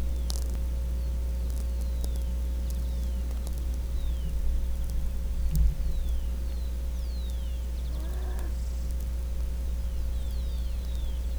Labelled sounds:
Curve-billed Tinamou (Nothoprocta curvirostris)
- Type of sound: song
- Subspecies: curvirostris
- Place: San Antonio (near Perucho), Metropolitan District of Quito, Pichincha, Ecuador
- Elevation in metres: 1900
- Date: 2023-05-05 16:45